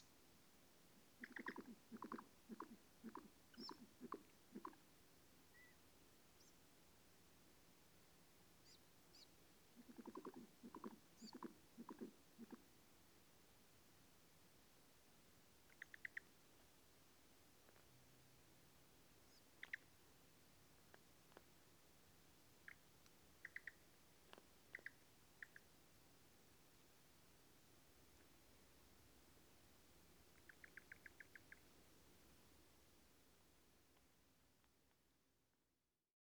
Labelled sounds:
Great Grey Owl (Strix nebulosa)